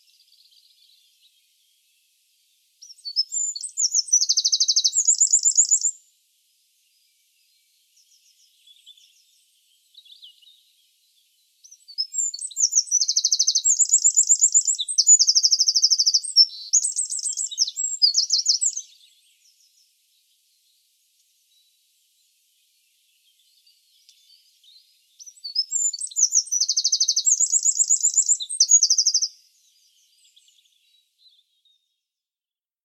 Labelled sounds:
Eurasian Wren (Troglodytes troglodytes)
- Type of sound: song